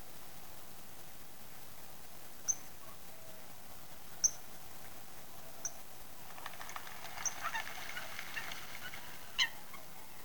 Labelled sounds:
Eurasian Coot (Fulica atra)
- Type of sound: call
- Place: Tacumshin Lake (East End), County Wexford, Ireland
- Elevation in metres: 0
- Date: 2024-02-26 19:30